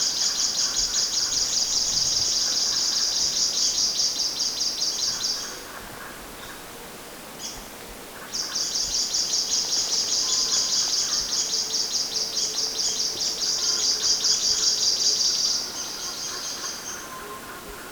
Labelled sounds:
Chapin's Apalis (Apalis chapini)
- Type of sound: song